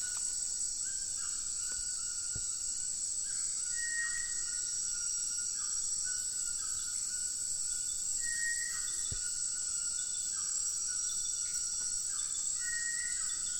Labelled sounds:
Cinereous Tinamou (Crypturellus cinereus)
- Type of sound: song